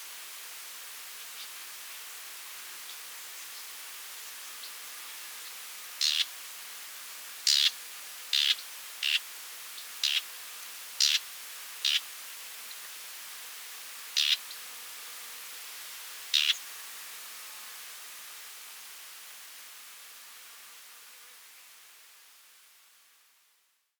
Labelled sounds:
House Wren (Troglodytes aedon)
- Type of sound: call
- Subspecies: chilensis
- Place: Reserva Rio Blanco, Chile
- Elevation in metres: 2400
- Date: 2022-01-08 08:30